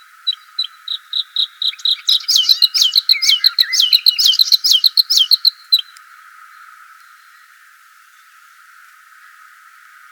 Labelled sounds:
Bluethroat (Luscinia svecica)
- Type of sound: song